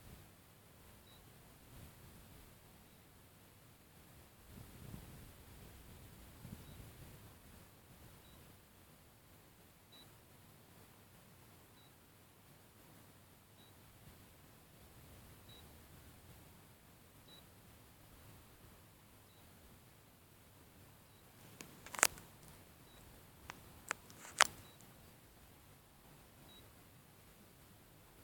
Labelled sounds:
Cream-colored Courser (Cursorius cursor)
- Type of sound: alarm call